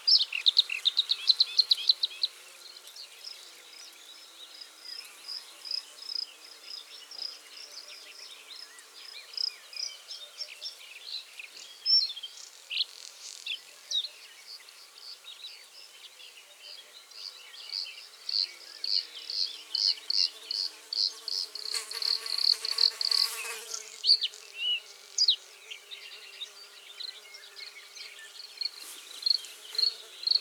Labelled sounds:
Bluethroat (Luscinia svecica)
- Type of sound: song